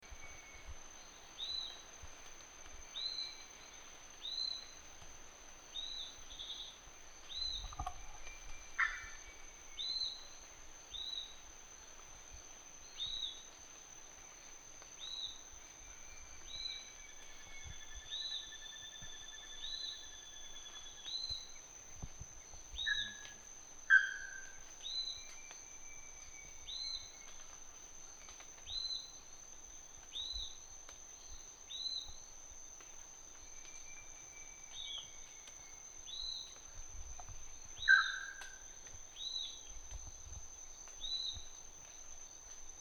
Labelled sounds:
White-crowned Manakin (Pseudopipra pipra)
- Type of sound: call
- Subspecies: cephaleucos
- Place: Taquara - Belmonte, Bahia, Brazil
- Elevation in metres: 220
- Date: 2012-05-10 06:30